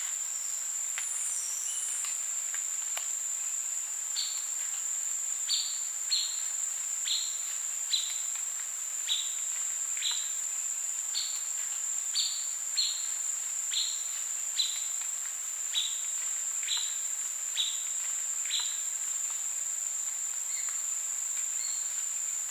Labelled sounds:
Olivaceous Woodcreeper (Sittasomus griseicapillus)
- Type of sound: call
- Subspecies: reiseri
- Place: Catu, Bahia, Brazil
- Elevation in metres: 100
- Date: 2022-03-24 08:20